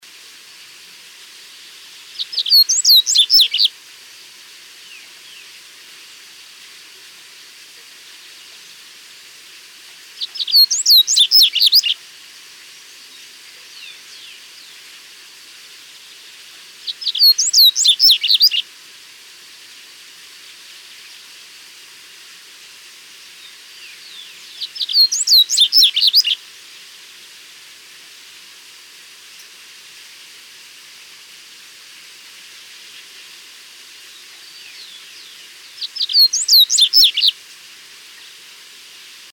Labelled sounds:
Double-collared Seedeater (Sporophila caerulescens)
- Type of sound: song
- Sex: male
- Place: Cunha. Sítio Paraitinga, Brazil
- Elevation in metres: 850
- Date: 2006-01-02 06:22
- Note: Farmland, with river and marsh